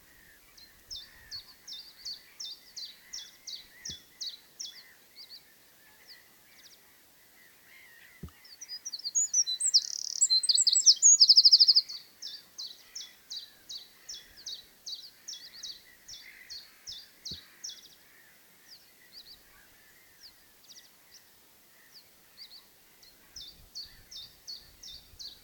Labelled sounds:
Eurasian Wren (Troglodytes troglodytes)
- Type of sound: song